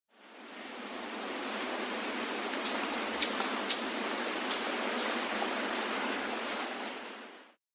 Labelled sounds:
Scarlet-and-white Tanager (Chrysothlypis salmoni)
- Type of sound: flight call
- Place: Esmeraldas: Playa de Oro, village and vicinity, Río Santiago, Ecuador
- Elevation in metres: 300
- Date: 1997-05-07